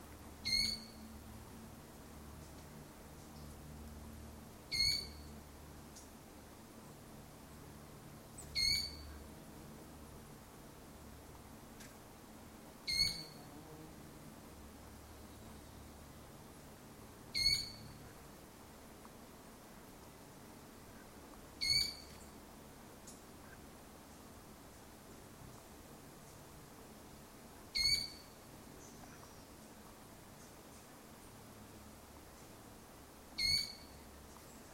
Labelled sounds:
Urrao Antpitta (Grallaria urraoensis)
- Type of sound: call
- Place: RNA Colibri del Sol, Urrao, dpto. Antioquia, Colombia
- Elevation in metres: 3273
- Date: 2011-02-01 9:25
- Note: Natural vocalisation. Individual #2. Distance to mic. 6m